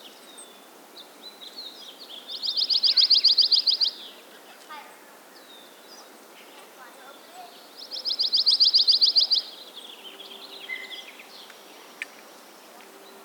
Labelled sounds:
Dark-eyed Junco (Junco hyemalis)
- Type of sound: song